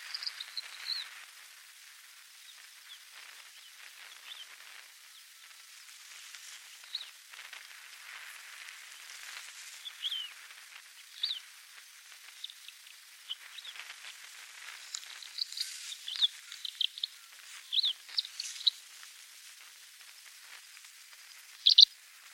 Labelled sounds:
Blanford's Lark (Calandrella blanfordi)
- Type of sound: song
- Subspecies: erlangeri
- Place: Jemma Plateau, Oromia, Ethiopia
- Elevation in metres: 2700
- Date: 2018-11-26 04:00